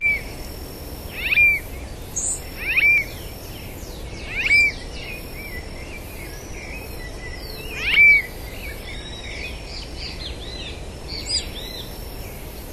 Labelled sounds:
Rufous-capped Antshrike (Thamnophilus ruficapillus)
- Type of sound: call
- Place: Boca del Arroyo San Antonio. Salto, Uruguay
- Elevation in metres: 14
- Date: 2010-12-20